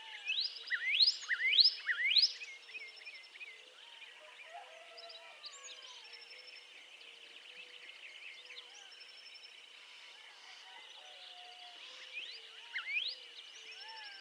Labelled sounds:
Pyrrhuloxia (Cardinalis sinuatus)
- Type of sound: song